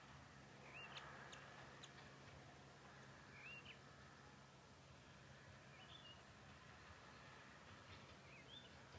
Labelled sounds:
Cape Robin-Chat (Cossypha caffra)
- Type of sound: song
- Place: Stellenbosch, Cape Winelands, Western Cape, South Africa
- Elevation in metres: 130
- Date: 2016-01-11 09:00